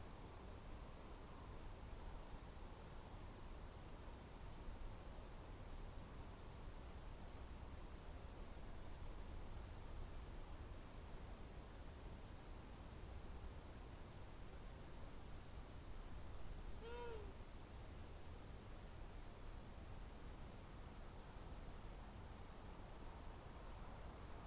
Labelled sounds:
Long-eared Owl (Asio otus)
- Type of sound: song